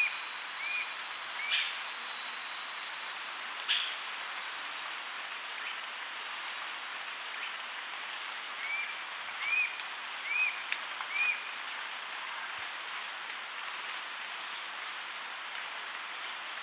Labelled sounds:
Sclater's Antwren (Myrmotherula sclateri)
- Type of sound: song